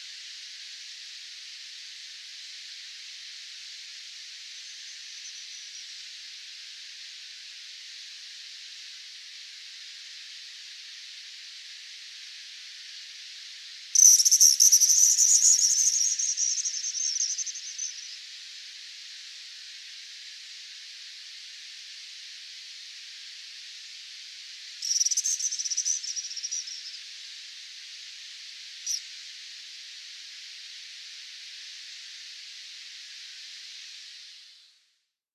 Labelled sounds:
Andean Swift (Aeronautes andecolus)
- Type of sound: call